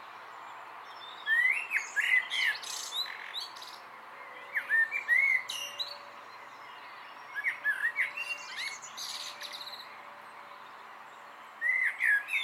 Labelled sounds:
Common Blackbird (Turdus merula)
- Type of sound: song